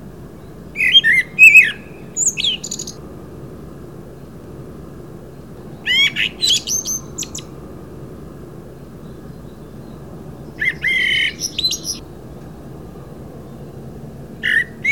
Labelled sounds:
Common Blackbird (Turdus merula)
- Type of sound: song